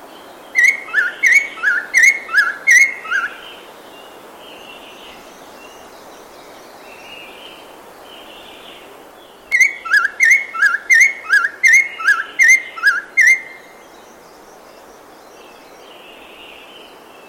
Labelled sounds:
Giant Laughingthrush (Ianthocincla maxima)